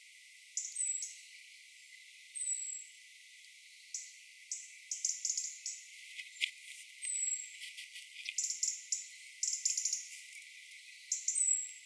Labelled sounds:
European Robin (Erithacus rubecula)
- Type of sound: alarm call